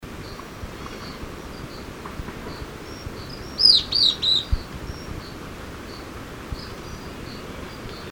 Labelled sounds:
Grey-breasted Flycatcher (Lathrotriccus griseipectus)
- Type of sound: song
- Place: Guayas: 13.5 km N Salanguillo, Ecuador
- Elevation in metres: 620
- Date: 1992-07-17 14:00